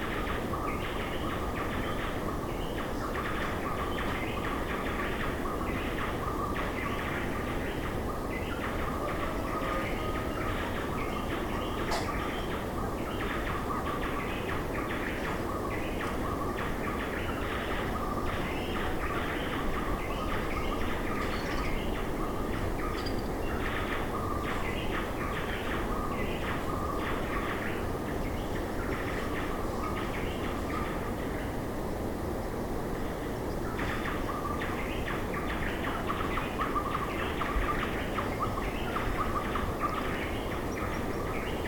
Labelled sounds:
Chowchilla (Orthonyx spaldingii)
- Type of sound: dawn song